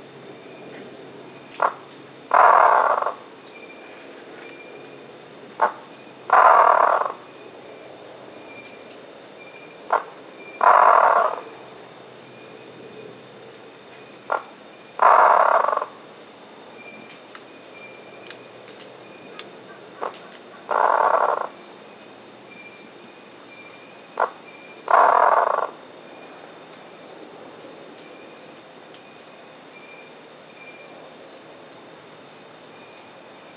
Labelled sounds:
Palawan Scops Owl (Otus fuliginosus)
- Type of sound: song